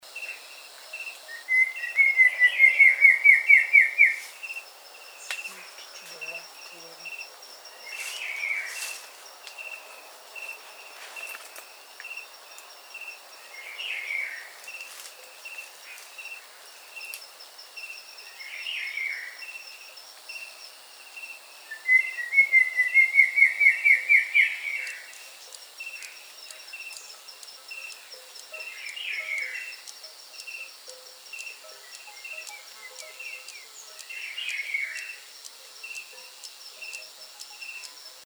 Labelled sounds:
White-browed Antpitta (Hylopezus ochroleucus)
- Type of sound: call
- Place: Brazil Araripe National Forest, Crato, Ceará State, Brazil
- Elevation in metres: 900
- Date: 2013-01-17 09:00